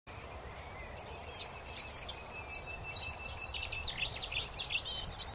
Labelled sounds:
Cetti's Warbler (Cettia cetti)
- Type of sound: song
- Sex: male
- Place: corredor del guadaíra, sevilla, andalucía, Spain
- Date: 2015-05-17
- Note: Un cauce fluvial rodeado principalmente de tarays y restos de bosque de ribera. también hay en los alrededores eriales y tierras de cultivo intensivo